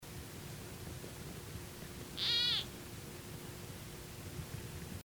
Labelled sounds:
White-tipped Plantcutter (Phytotoma rutila)
- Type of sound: call
- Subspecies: angustirostris
- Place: Salta: Finca El Candado, Argentina
- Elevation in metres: 2920
- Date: 2009-03-27 17:00
- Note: Tape ref. A 43